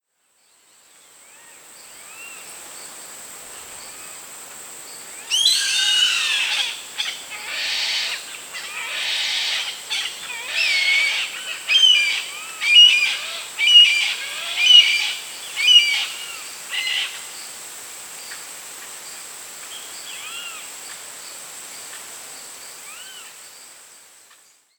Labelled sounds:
Yellow-headed Caracara (Milvago chimachima)
- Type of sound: call, flight call
- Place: Route de Guatemala (Kourou), French Guiana
- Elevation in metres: 10
- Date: 2020-02-18 17:30